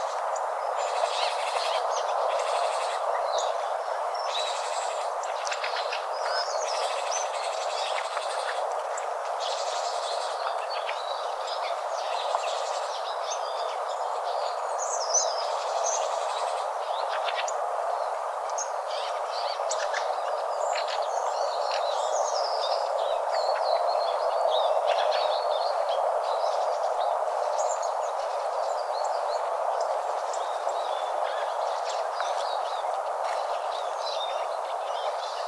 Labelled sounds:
Fieldfare (Turdus pilaris)
- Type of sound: song